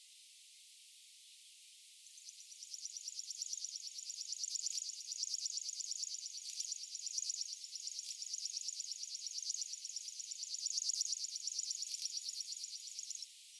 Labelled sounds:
River Warbler (Locustella fluviatilis)
- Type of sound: song
- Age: adult
- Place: Great Britain, Somerset, England, United Kingdom
- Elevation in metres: 0
- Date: 2021-06-14 14:30
- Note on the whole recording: Edited using High-pass filter to remove noise of reversing lorries at nearby peat works, and to reduce the noise of cameras & people